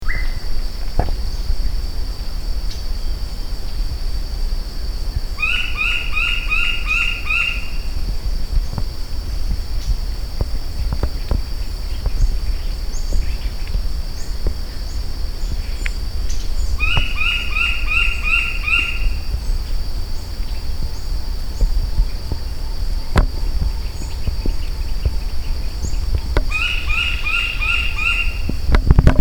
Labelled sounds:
Helmeted Woodpecker (Celeus galeatus)
- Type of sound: call
- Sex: female
- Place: Ortigueira -PR, Brazil
- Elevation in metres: 748
- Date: 2015-03-05 06:39